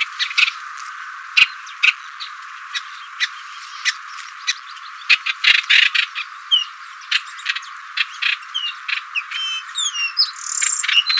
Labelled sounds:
Greyish Baywing (Agelaioides badius)
- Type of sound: song